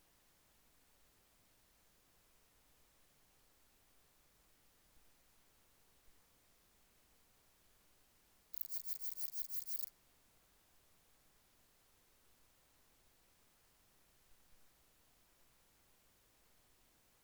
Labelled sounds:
Akarnanika Greek Bush-cricket (Parnassiana nigromarginata)
- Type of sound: calling song
- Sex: male
- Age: adult
- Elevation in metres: 1400
- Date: 2011-08-24 09:28
- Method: studio recording
- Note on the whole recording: original filename: PANI1106.wav, Dateireihenfolge 01,02,k1,03,04; Tier in großem Drosophilaglas, Mikro darin; nach akustischem Kontakt mit P.fusca_M1